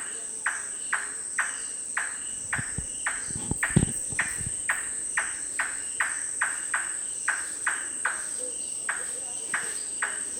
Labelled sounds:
Western Nicator (Nicator chloris)
- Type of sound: song